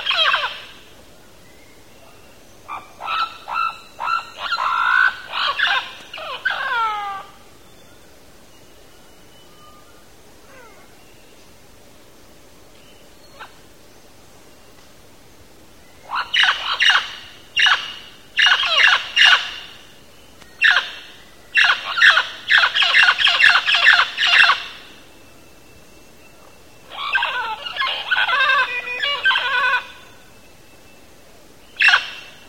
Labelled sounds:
Southern Mealy Amazon (Amazona farinosa)
- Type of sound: call